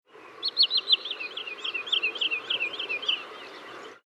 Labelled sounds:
Wood Sandpiper (Tringa glareola)
- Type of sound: call, song
- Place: Tienen, Vlaams-Brabant, Belgium
- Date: 2009-05-02 09:08